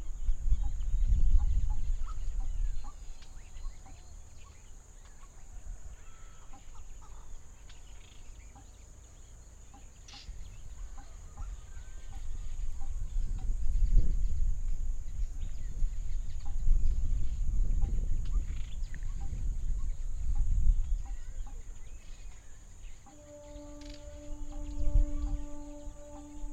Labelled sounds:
Black Bittern (Ixobrychus flavicollis)
- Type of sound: call